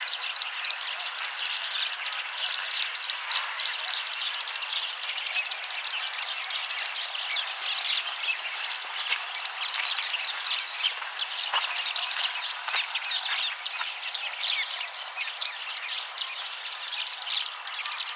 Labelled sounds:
Ashy Prinia (Prinia socialis)
- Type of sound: song
- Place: Sawai Madhopur, Bharatpur Division, Rajasthan, India
- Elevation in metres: 260
- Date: 2023-02-23 12:30